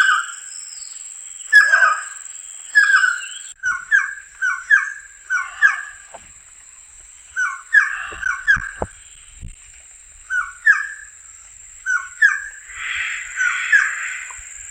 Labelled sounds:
Ruddy Kingfisher (Halcyon coromanda)